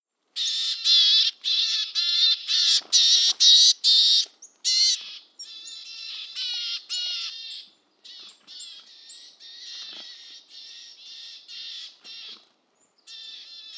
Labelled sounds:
Willow Tit (Poecile montanus)
- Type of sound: call, excitement call
- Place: Stor-Bränntjärnmyran, Vindeln Municipality, Västerbottens län, Sweden
- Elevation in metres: 220
- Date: 2021-09-30 08:00